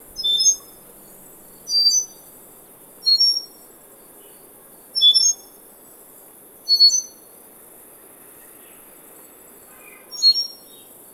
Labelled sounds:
Andean Solitaire (Myadestes ralloides)
- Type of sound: song
- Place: Kosñipata (near Las Cruces), Provincia de Paucartambo, Cuzco, Peru
- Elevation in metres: 1800
- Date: 2021-09-22 10:30